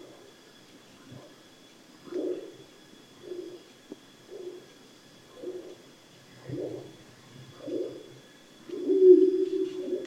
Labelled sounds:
Vermiculated Fishing Owl (Scotopelia bouvieri)
- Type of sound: song